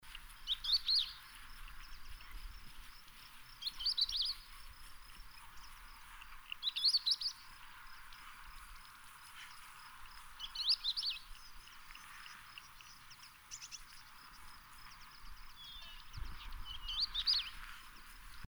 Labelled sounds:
Thekla's Lark (Galerida theklae)
- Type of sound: song
- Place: Ervedal, Avis, Portalegre, Portugal
- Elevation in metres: 200
- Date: 2020-08-08 08:30
- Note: Editing: High-pass filter, some amplification. Equipment: Olympus LS-12 digital recorder with an internal microphone